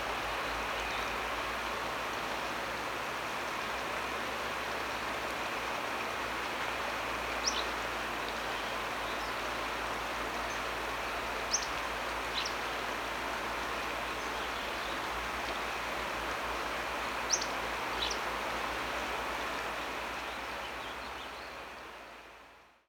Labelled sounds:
Hammond's Flycatcher (Empidonax hammondii)
- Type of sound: song